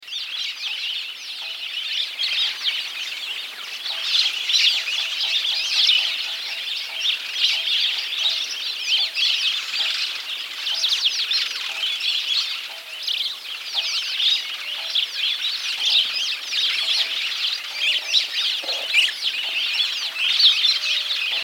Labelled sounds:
Cape Sparrow (Passer melanurus)
- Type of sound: call
- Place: Brandvlei area, Northern Cape, South Africa
- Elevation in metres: 900
- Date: 2018-12-16 04:22